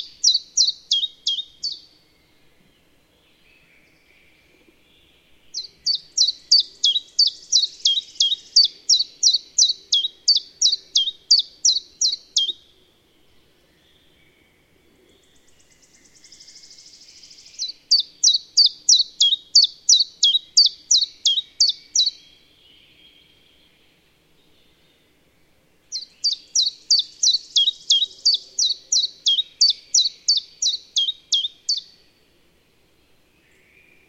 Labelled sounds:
Common Chiffchaff (Phylloscopus collybita)
- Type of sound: song